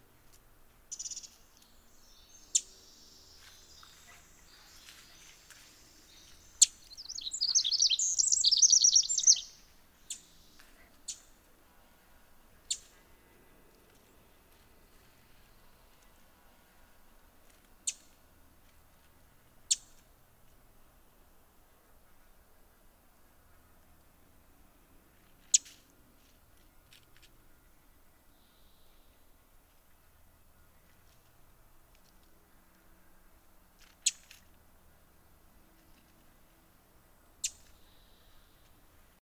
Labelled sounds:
Pacific Wren (Troglodytes pacificus)
- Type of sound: call